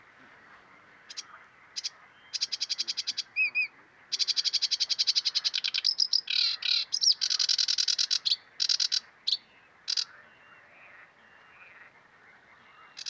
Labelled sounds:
Sedge Warbler (Acrocephalus schoenobaenus)
- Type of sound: alarm call, song
- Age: adult
- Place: Gmina Wolin (near Rozwarowo), Kamień County, West Pomeranian Voivodeship, Poland
- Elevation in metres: 0
- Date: 2023-05-20 22:30